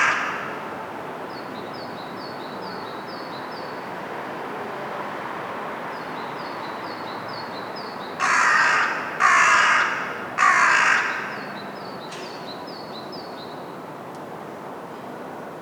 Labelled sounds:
Carrion Crow (Corvus corone)
- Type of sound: call